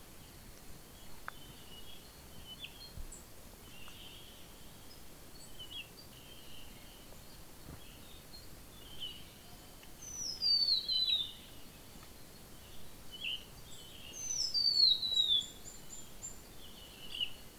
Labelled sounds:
Chestnut-bellied Mountain Tanager (Dubusia castaneoventris)
- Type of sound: song